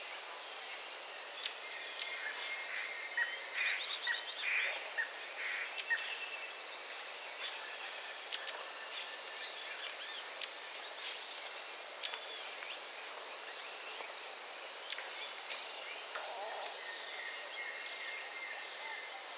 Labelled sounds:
Green-and-gold Tanager (Tangara schrankii)
- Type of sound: call
- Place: Sani Lodge, Sucumbíos, Ecuador
- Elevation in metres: 240
- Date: 2019-06-25 09:30